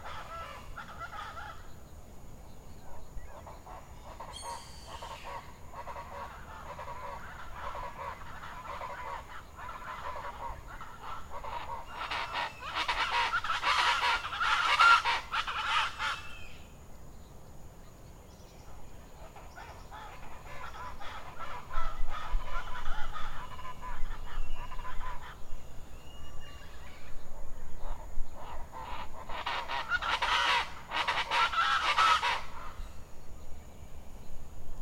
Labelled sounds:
Rufous-vented Chachalaca (Ortalis ruficauda)
- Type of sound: song